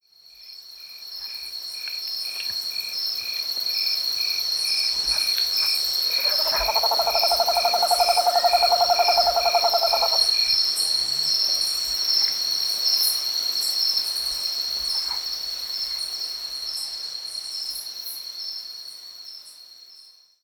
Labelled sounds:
Long-tufted Screech Owl (Megascops sanctaecatarinae)
- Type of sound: song
- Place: Guaraní, Misiónes, Argentina
- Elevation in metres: 360
- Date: 2019-02-09 02:00